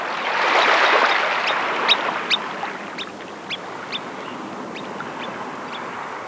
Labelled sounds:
Sanderling (Calidris alba)
- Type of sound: flight call
- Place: Garður, Southern Peninsula Region, Iceland
- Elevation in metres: 0
- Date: 2018-08-18 10:30